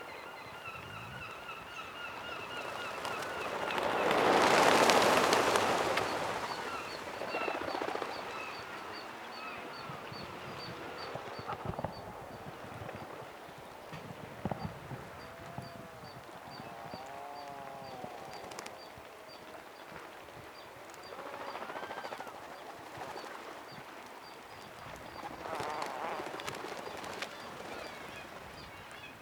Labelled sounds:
Atlantic Puffin (Fratercula arctica)
- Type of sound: call, flight call, song
- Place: Höfn, Iceland
- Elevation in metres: 0
- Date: 2018-08-04 22:00